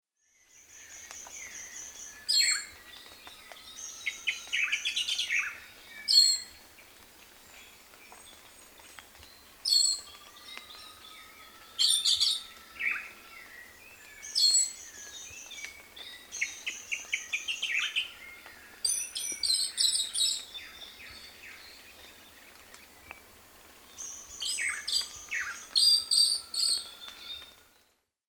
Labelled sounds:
Blacksmith Thrush (Turdus subalaris)
- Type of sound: song
- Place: São José dos Campos-São Paulo, Brazil
- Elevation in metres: 1500
- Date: 2011-08-14 09:30